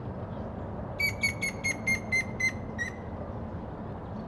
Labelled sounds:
Grey-headed Woodpecker (Picus canus)
- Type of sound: call
- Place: Dovhe, Drohobyts'kyi district, Lviv Oblast, Ukraine
- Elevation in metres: 300
- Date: 2022-10-07 09:00